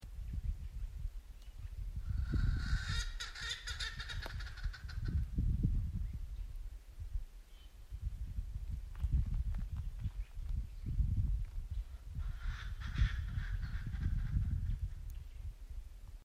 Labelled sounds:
Djibouti Spurfowl (Pternistis ochropectus)
- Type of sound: call, song
- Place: Dittilou, Randa, Tadjourah, Djibouti
- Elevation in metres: 850
- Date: 2018-11-06 07:30